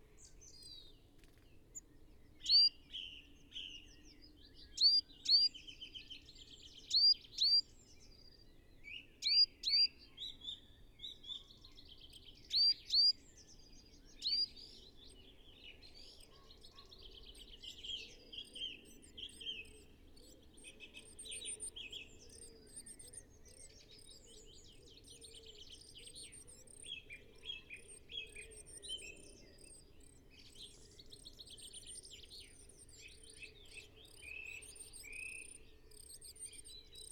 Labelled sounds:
Coal Tit (Periparus ater)
- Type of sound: call